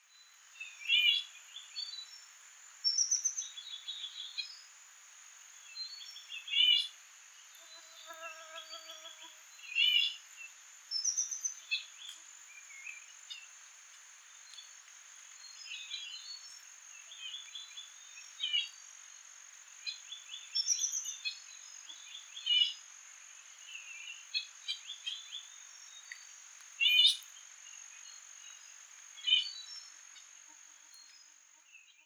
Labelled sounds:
Grey-eyed Bulbul (Iole propinqua)
- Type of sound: call
- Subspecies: propinqua
- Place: Nam Kat Yorla Pa (waterfall road), Oudomxay, Laos
- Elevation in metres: 800
- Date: 2020-06-15 06:15